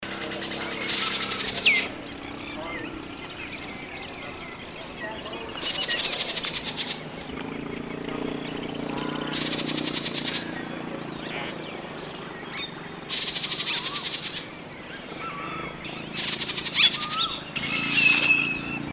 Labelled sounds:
Common Iora (Aegithina tiphia)
- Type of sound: call
- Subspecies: horizoptera
- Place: Kaeng Krachan National Park Head Quarters, Phetchaburi, Thailand
- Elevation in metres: 140
- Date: 2012-01-26
- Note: from a bird in a mixed species group moving through tall reedy bushes next to the lake